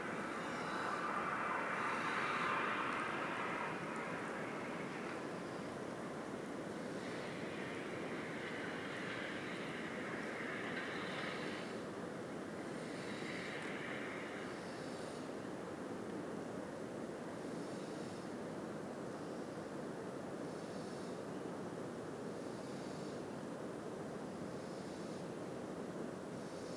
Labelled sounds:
Western Barn Owl (Tyto alba)